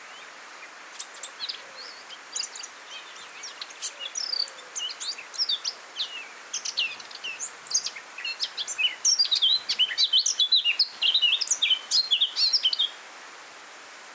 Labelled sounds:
Eurasian Blackcap (Sylvia atricapilla)
- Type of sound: song
- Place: Power Head, County Cork, Ireland
- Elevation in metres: 20
- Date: 2018-05-16 14:40
- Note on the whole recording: More or less continuous song that, despite the late date, showed characteristics of plastic song, with occasional bursts of more crystallised song given amidst more subdued and rambling notes. High pass filter applied below 1.5kHz due to the presence of a stream nearby